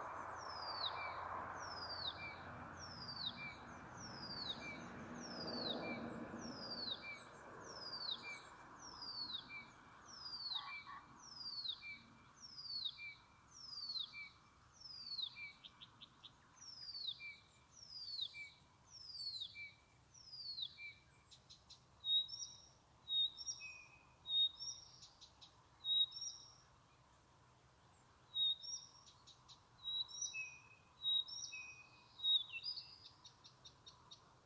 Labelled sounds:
Blyth's Reed Warbler (Acrocephalus dumetorum)
- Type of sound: song